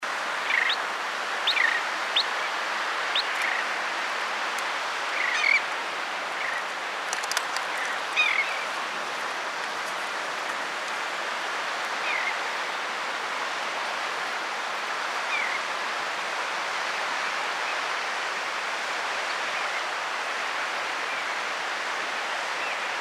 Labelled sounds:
Wilson's Plover (Charadrius wilsonia)
- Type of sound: call, song
- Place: Broussard Beach, Cameron, Louisiana, United States
- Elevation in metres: 0
- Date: 2015-05-02 18:30
- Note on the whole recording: Vocalizations from a male (same as in XC239636?) in response to playback. It was among a group of other waders, and another male and female were nearby. I could not tell what behavior was associated with the chatter